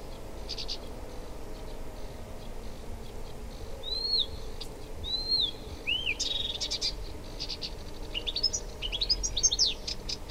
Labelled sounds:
Blyth's Reed Warbler (Acrocephalus dumetorum)